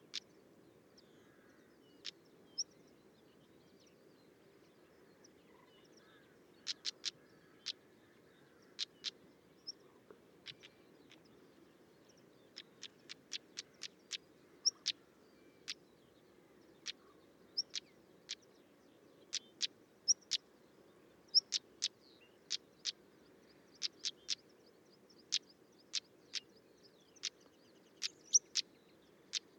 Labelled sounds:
European Stonechat (Saxicola rubicola)
- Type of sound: call